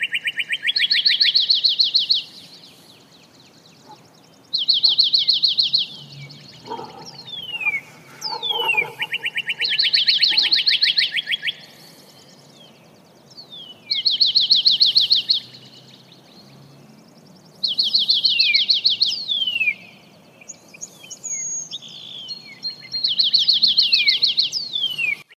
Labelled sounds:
Chipping Sparrow (Spizella passerina)
- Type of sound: song